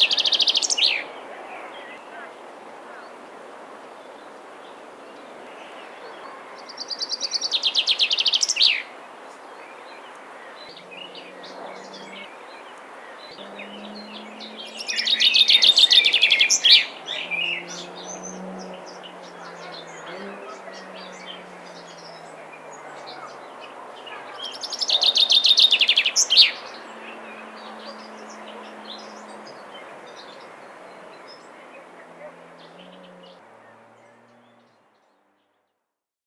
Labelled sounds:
Common Chaffinch (Fringilla coelebs)
- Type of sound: song